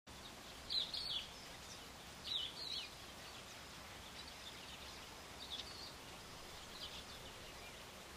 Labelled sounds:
Crested Lark (Galerida cristata)
- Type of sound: flight call
- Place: brazo del este, sevilla, andalucía, Spain
- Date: 2015-10-10
- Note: La grabación fue obtenida por audiotrampeo, dejando el receptor colgado durante horas de un taray. El ecosistema consiste en zonas de cultivo de arrozal con su sistema de canales de riego rodeados de vegetación que en origen era eneal y carrizal pero está siendo sustituído por el taray a causa de la desecación y del sobrepastoreo del ganado. Además quedan algunas zonas esteparias aledañas a marismas y algunas regiones con almajo, pero cada vez son menos